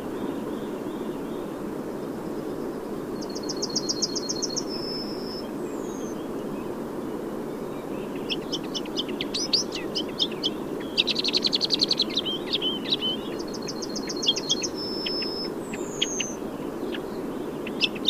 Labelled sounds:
Red-backed Shrike (Lanius collurio)